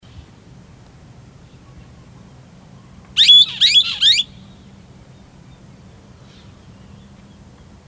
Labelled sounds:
Scimitar-billed Woodcreeper (Drymornis bridgesii)
- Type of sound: call
- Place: Córdoba: Embalse, Argentina
- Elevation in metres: 537
- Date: 2015-02-05 18:25
- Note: Park with exotic trees (eucalyptus, conifers). During my 6 days of visit the species, common here, was heard throughout day, but never at dawn or dusk